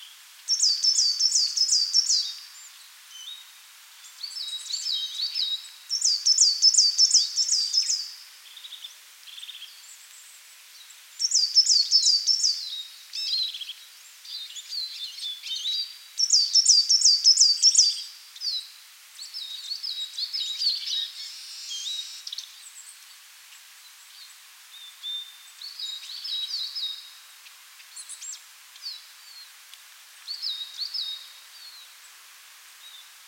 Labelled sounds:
Coal Tit (Periparus ater)
- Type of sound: song
- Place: Hesse (near Neu-Anspach), Darmstadt, Hessen, Germany
- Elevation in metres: 650
- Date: 2017-02-12 14:00